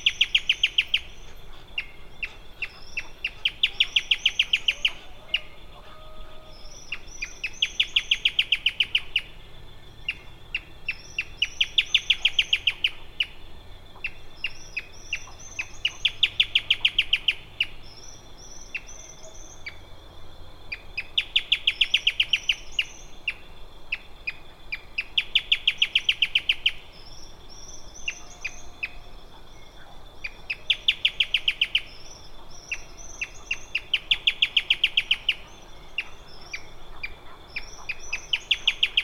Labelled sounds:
Band-tailed Hornero (Furnarius figulus)
- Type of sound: dawn song